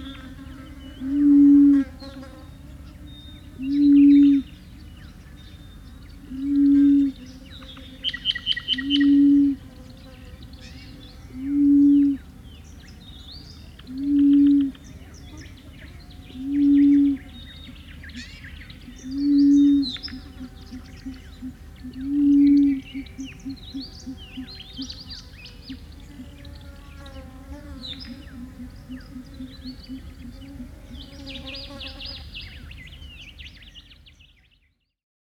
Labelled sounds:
Common Bronzewing (Phaps chalcoptera)
- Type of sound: call